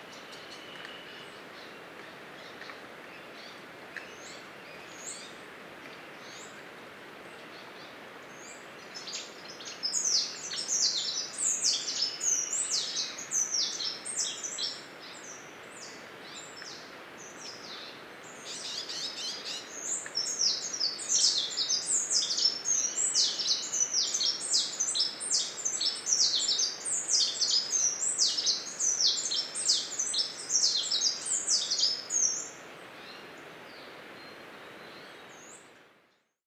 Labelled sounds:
Canary Flyrobin (Devioeca papuana)